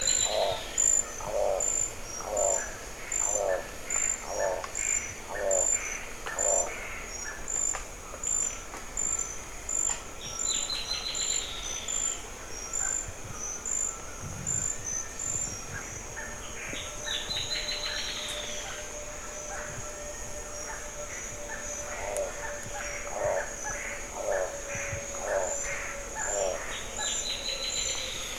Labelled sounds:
Gould's Toucanet (Selenidera gouldii)
- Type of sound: song
- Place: Rio Cristalino Jungle Lodge, Mato Grosso, Brazil
- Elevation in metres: 200
- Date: 2005-07-25 09:15
- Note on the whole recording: ID certainty 100%. (Archiv. tape 375 side A track 32 seq. C)